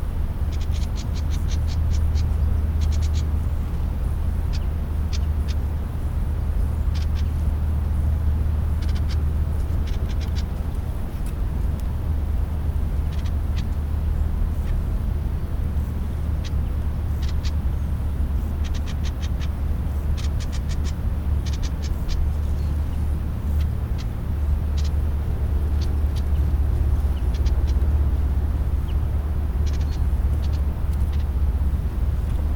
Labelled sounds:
Eurasian Reed Warbler (Acrocephalus scirpaceus)